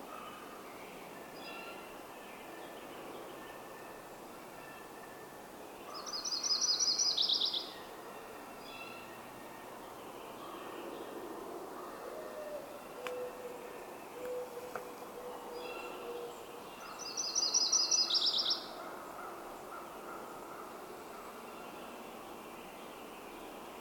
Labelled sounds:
Myrtle Warbler (Setophaga coronata)